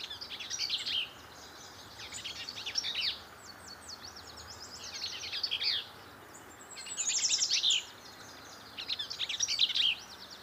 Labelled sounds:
Bell's Vireo (Vireo bellii)